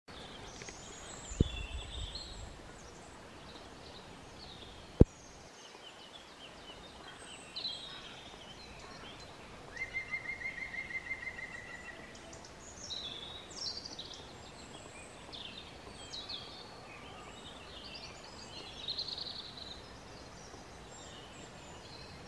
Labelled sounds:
European Green Woodpecker (Picus viridis)
- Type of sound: call
- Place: Debabarrena (near Mendaro), Gipuzkoa, Euskadi, Spain
- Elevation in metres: 50
- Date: 2022-03-01 09:00